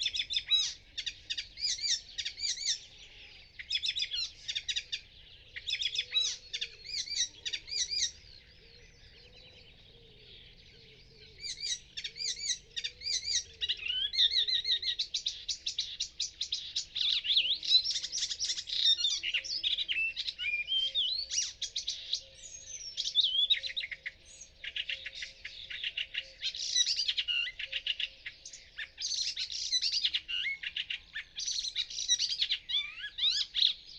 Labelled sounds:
Icterine Warbler (Hippolais icterina)
- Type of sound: song